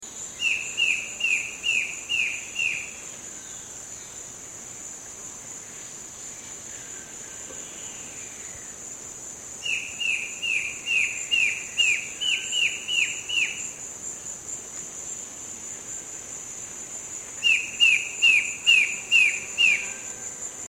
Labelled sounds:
Black-headed Antbird (Percnostola rufifrons)
- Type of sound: song
- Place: Vila Arara, Amazonas, Brazil
- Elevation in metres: 30
- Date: 2005-09-27 8:30